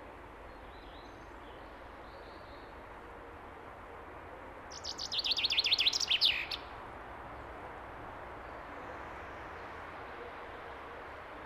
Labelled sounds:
Common Chaffinch (Fringilla coelebs)